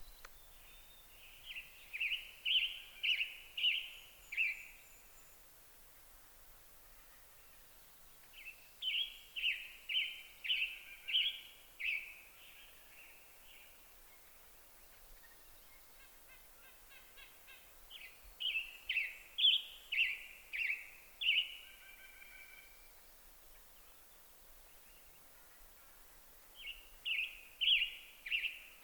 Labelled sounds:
Western Tanager (Piranga ludoviciana)
- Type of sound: song
- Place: May Lake, Yosemite NP, California, United States
- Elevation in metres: 2700
- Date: 2007-06-29 09:37